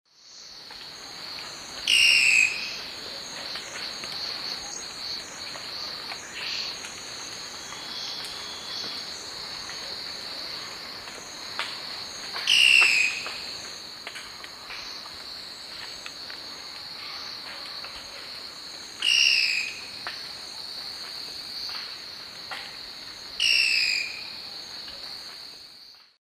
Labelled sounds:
Double-banded Pygmy Tyrant (Lophotriccus vitiosus)
- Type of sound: call
- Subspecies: affinis
- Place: Sucumbíos: 'La Selva Jungle Lodge', n bank Río Napo, Ecuador
- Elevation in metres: 220
- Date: 1998-07-13